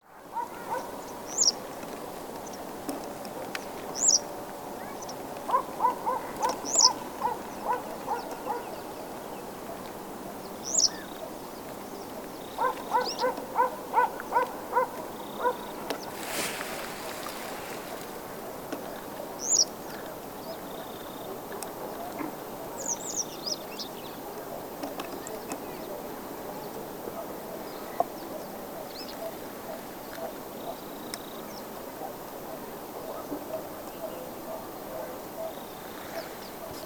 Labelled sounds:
Western Yellow Wagtail (Motacilla flava)
- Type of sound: song
- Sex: male
- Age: adult
- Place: Salekhard, Priuralsky District, Yamalo-Nenetskiy, Russian Federation
- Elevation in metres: 10
- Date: 2018-06-07 10:30